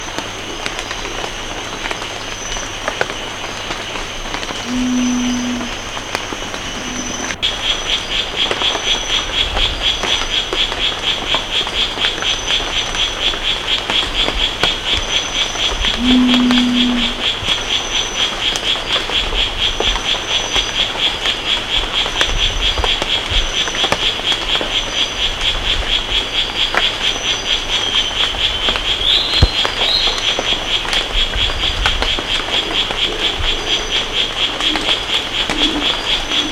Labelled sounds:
Long-wattled Umbrellabird (Cephalopterus penduliger)
- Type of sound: song
- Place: Bilsa Research Station, Ecuador
- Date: 2002-10-10 07:45
- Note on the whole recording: Perch height 20 m. Distance to mike: 30 m. Response to playback. Bird approached on playback. Recording (but not sound of interest) edited. three low hoots given by one male from a lek of 2-3 males; second two hoots given after playback of first; wing beats can be heard half way between the two hoots. Habitat: Evergreen foothill forest, Ridge-top. Ref: EC05B280